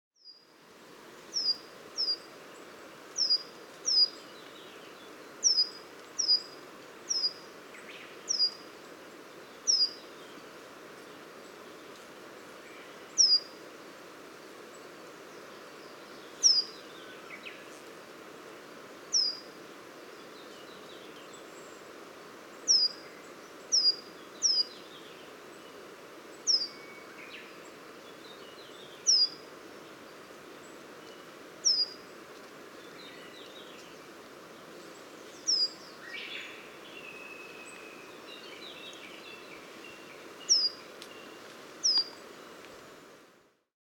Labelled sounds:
Willow Tit (Poecile montanus)
- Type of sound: call
- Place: Oketo Lake forest, Hokkaido, Japan
- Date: 2015-06-01 15:30